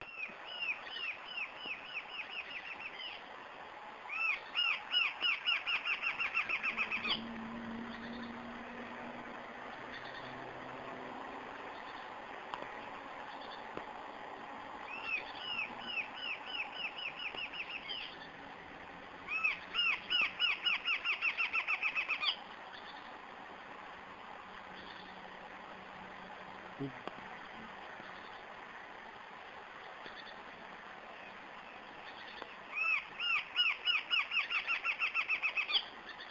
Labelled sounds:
Rufous-capped Antshrike (Thamnophilus ruficapillus)
- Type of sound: song
- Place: Faz. Sto Antônio, Petrópolis, RJ, Brazil
- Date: 2007-07-30 09:43